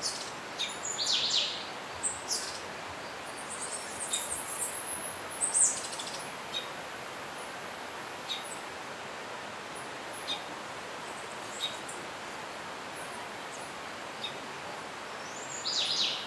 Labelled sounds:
Lemon-rumped Tanager (Ramphocelus icteronotus)